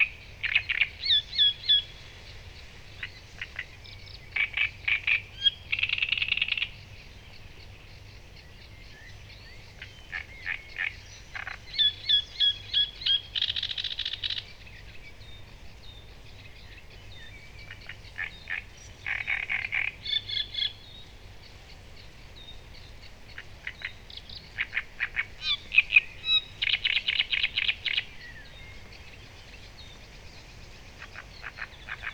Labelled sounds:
Great Reed Warbler (Acrocephalus arundinaceus)
- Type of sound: song